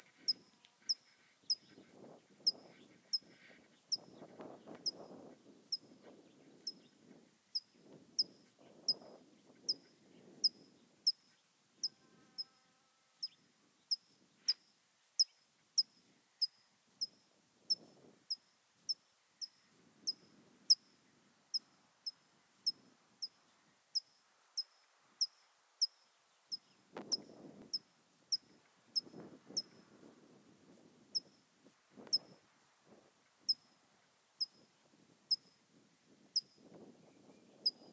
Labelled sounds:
California Towhee (Melozone crissalis)
- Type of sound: alarm call, call
- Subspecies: eremophilus
- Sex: male
- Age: adult
- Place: Millspaugh, Inyo County, California, United States
- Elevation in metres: 850
- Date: 2022-05-09 09:30
- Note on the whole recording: Male bird calling while female was building nest. Slightly windy conditions made for a less than ideal recording